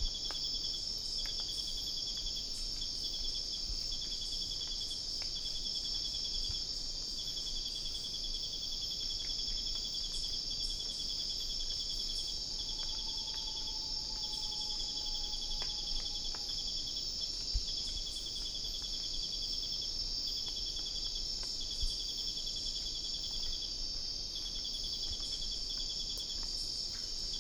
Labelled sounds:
Foothill Screech Owl (Megascops roraimae)
- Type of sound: song